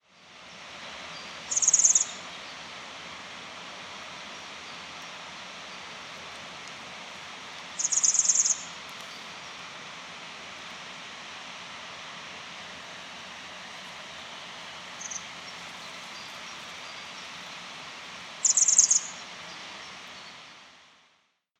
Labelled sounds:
Grey Wagtail (Motacilla cinerea)
- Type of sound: call
- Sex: male
- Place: Baggböle, Umeå, Västerbottens län, Sweden
- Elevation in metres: 10
- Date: 2020-06-03 14:00